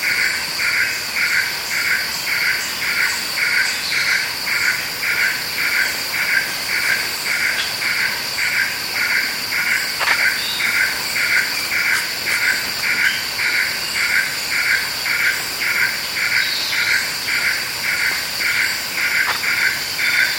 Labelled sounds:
Blue-eared Barbet (Psilopogon duvaucelii)
- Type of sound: call
- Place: Bukit Tinggi, Bentong, Pahang, Malaysia
- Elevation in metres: 900
- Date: 2014-07-29 07:30